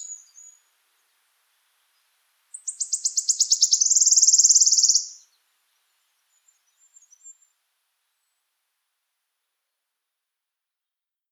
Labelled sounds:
Wood Warbler (Phylloscopus sibilatrix)
- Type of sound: song